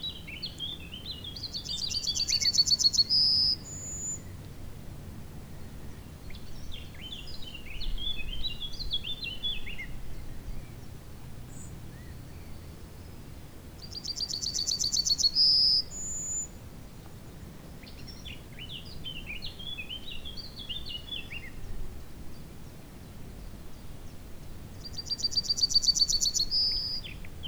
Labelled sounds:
Yellowhammer (Emberiza citrinella)
- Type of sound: song